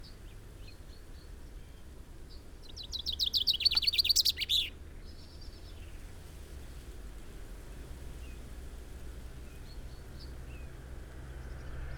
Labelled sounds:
Common Chaffinch (Fringilla coelebs)
- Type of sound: song
- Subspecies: coelebs
- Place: Great Britain (near Helperthorpe), North Yorkshire, England, United Kingdom
- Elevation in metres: 80
- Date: 2019-02-18 06:36